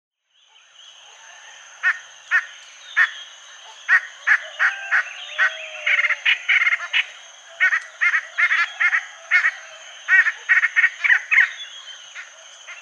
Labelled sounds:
Yellow-bellied Greenbul (Chlorocichla flaviventris)
- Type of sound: dawn song
- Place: Okavango river area, Rundu, Namibia
- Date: 2016-11-17 5:15